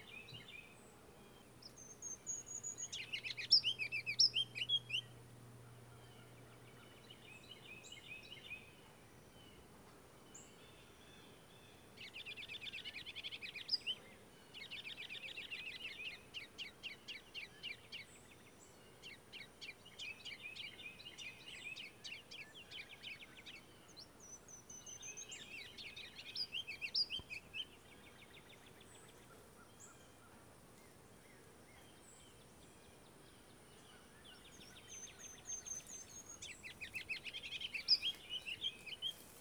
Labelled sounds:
Ruby-crowned Kinglet (Corthylio calendula)